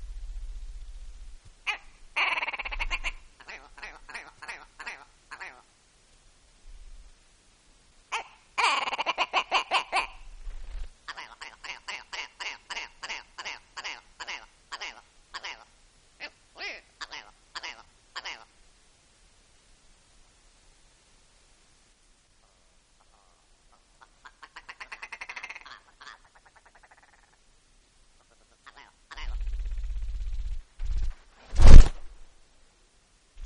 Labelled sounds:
Willow Ptarmigan (Lagopus lagopus)